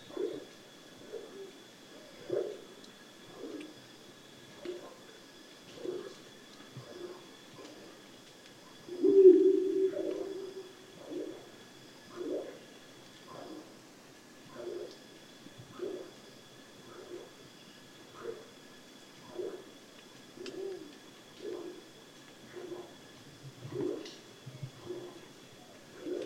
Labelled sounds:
Vermiculated Fishing Owl (Scotopelia bouvieri)
- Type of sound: song